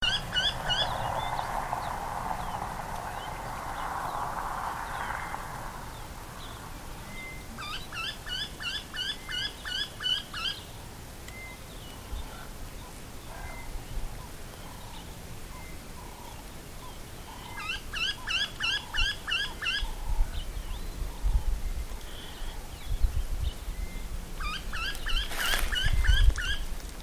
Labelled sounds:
Red-throated Wryneck (Jynx ruficollis)
- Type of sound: call
- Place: Underberg, East Griqualand, KwaZulu-Natal, South Africa
- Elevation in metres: 1600
- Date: 2020-10-06 09:30